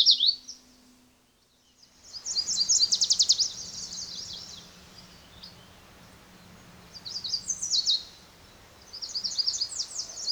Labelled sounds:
American Yellow Warbler (Setophaga aestiva)